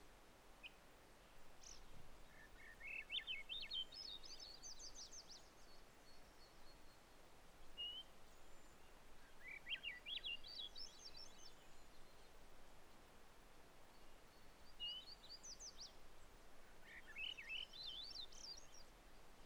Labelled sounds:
Swainson's Thrush (Catharus ustulatus)
- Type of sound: call, song
- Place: Big Smoky Creek, Camas County, Idaho, United States
- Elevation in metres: 1671
- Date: 2017-07-22 07:03
- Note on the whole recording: Singing individual in the mid-section of a conifer. The immediate habitat was dense riparian, dominated by willows, with a loose group of conifers. The white noise in the recording is a side effect of the microphone set up, not a natural sound